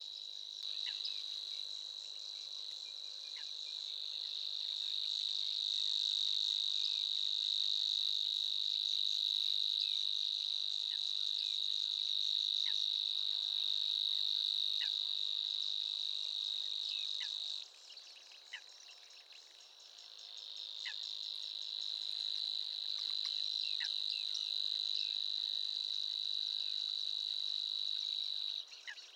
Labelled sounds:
Savi's Warbler (Locustella luscinioides)
- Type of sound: song
- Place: Observatoire de la Réserve Naturelle de l'Estuaire de la Seine (near Gonfreville-l'Orcher), Seine-Maritime, Normandie, France
- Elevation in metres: 10
- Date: 2022-04-26 06:32